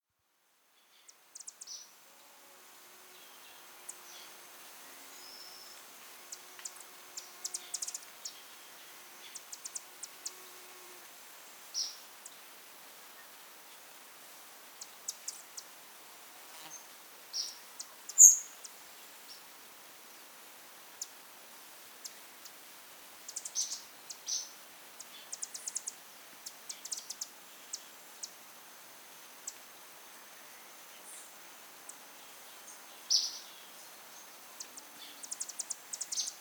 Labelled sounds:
Rufous-throated Tanager (Ixothraupis rufigula)
- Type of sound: call
- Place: Reserva Natural río Ñambí, Vereda el Barro, Altaquer, Barbacoas, Nariño., Colombia
- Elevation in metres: 1100
- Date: 2014-02-01 10:59
- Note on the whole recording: Three birds foraging in shrubs. Distance: 15 m to mic. ID accurancy: 100%. Habitat: Low montane rain forest border. Code: NAMBI _1636. TASCAM DR 100 MKII with internal mic